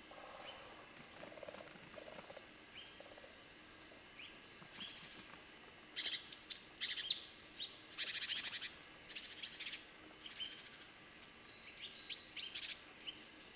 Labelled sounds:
Great Tit (Parus major)
- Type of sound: call